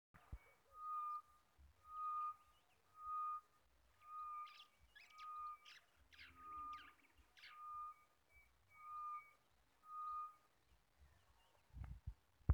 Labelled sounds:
Grey-headed Bushshrike (Malaconotus blanchoti)
- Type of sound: song
- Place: kwakilusu, oloitoktok, Kenya
- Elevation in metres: 1400
- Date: 2017-11-12 07:02